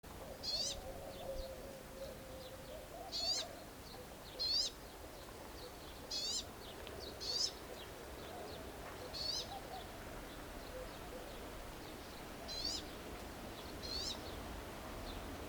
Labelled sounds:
Nile Valley Sunbird (Hedydipna metallica)
- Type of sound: song
- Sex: male
- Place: Mudayy, Dhofar Governorate, Oman
- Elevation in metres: 550
- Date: 2016-04-02 09:00